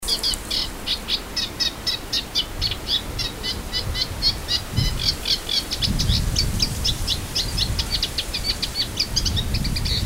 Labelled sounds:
Eurasian Reed Warbler (Acrocephalus scirpaceus)
- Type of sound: song
- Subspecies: scirpaceus
- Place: Etang du Bagnes, Languedoc-Rousillon, France
- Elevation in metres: 0
- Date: 2011-05-12
- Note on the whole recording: Singing from reeds near the road, some wind noise too